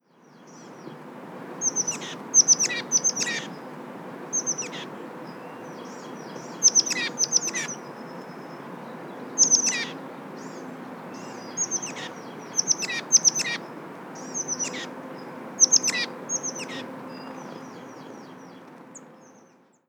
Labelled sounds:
Oak Titmouse (Baeolophus inornatus)
- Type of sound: call
- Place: California (near Greenfield), Monterey County, California, United States
- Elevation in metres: 650
- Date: 2017-04-23 11:24